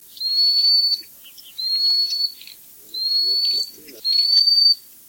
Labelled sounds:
Common Sandpiper (Actitis hypoleucos)
- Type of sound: call
- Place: Sabad Al-Ahmad Natural Reserve, Kuwait
- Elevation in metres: 60
- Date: 2008-04-06 07:00